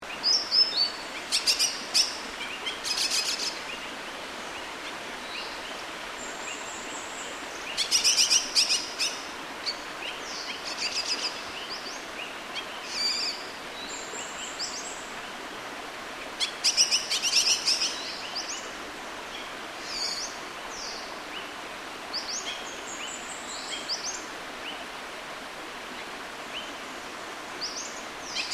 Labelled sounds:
Citrine Canary-flycatcher (Culicicapa helianthea)
- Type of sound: call, song
- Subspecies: panayensis
- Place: Negros; Mt. Canlaon, Philippines
- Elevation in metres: 1050
- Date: 2010-05-05
- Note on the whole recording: Previously published on AVoCet as AV10781. Certainty: 100%. ID determined by: not specifically indicated; recordist normally sees birds recorded and indicates if any question. GPS: estimate from Google Earth